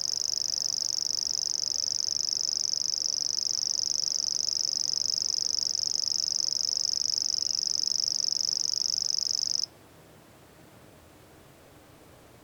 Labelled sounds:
Common Grasshopper Warbler (Locustella naevia)
- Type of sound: song